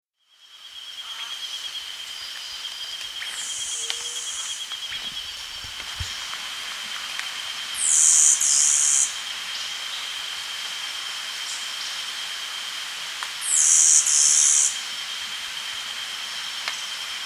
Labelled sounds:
Orange-billed Sparrow (Arremon aurantiirostris)
- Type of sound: call
- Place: Bellavista reserve, Victoria, Caldas, Colombia
- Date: 2009-12-28 08:00